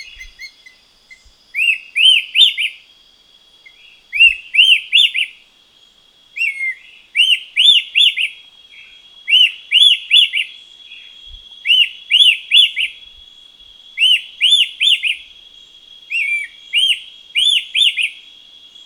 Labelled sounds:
Rufous-tailed Attila (Attila phoenicurus)